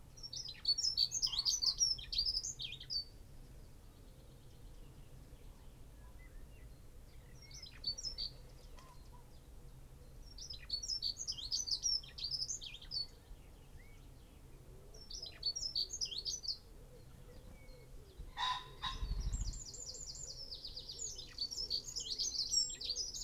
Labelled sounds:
Dunnock (Prunella modularis)
- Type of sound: song